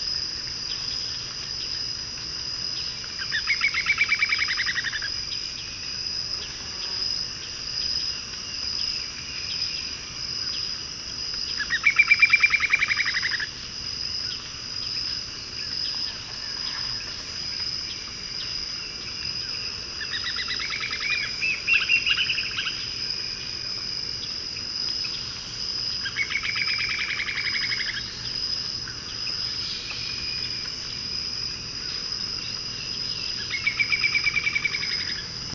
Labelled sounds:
Dusky Antbird (Cercomacroides tyrannina)
- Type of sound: duet